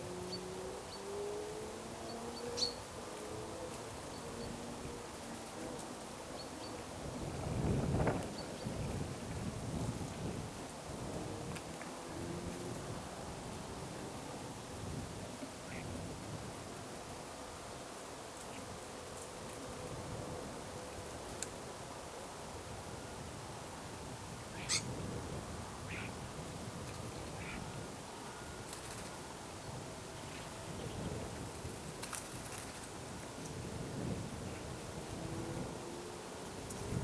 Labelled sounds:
Common Starling (Sturnus vulgaris)